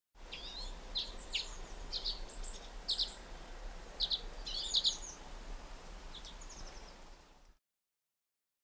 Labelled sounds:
Common Redpoll (Acanthis flammea)
- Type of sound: call, flight call
- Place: Gmina Dzierzgowo, Mława County, Masovian Voivodeship, Poland
- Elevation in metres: 140
- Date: 2018-11-06 09:30